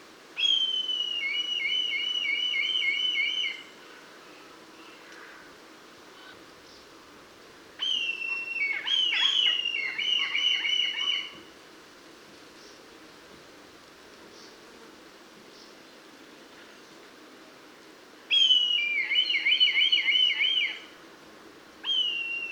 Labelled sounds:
Red Kite (Milvus milvus)
- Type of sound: begging call